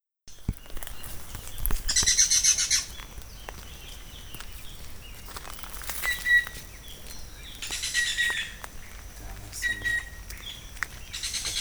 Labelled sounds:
Chestnut-winged Cuckoo (Clamator coromandus)
- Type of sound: call
- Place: Kannan Devan Hills, Idukki, Kerala, India
- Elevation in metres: 1700
- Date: 2017-11-12 17:00